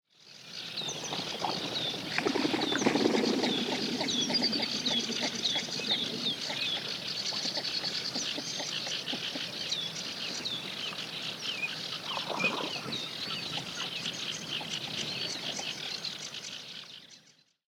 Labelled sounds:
Northern Shoveler (Spatula clypeata)
- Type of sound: call
- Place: Sala Municipality, Västmanland County, Sweden
- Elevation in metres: 60
- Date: 2022-06-04 02:30